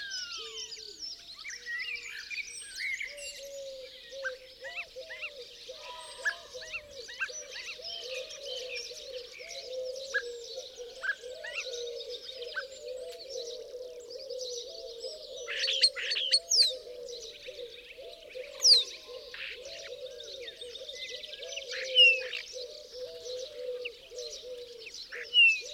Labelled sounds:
Common Starling (Sturnus vulgaris)
- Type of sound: call